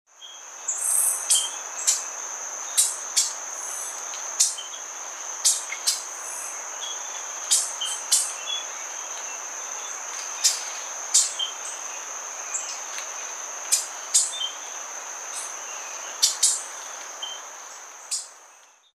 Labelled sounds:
Yellow-throated Bush Tanager (Chlorospingus flavigularis)
- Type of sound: call
- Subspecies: marginatus
- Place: Pichincha: Mindo area, Ecuador
- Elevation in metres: 1400